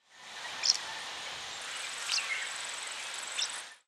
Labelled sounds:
Australian Pipit (Anthus australis)
- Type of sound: call
- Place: Meander, Tasmania, Australia
- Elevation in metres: 460
- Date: 2014-11-21 14:00